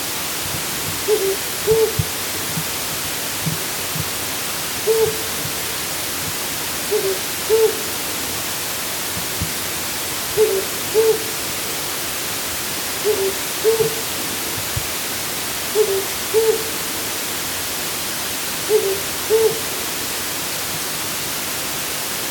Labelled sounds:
Flammulated Owl (Psiloscops flammeolus)
- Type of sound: song